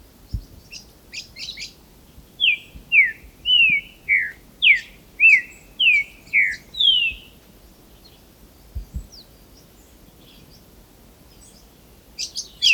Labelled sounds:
Green-winged Saltator (Saltator similis)
- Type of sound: song
- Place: Caçapava, São Paulo, Brazil
- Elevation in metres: 650
- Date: 2017-09-28 09:30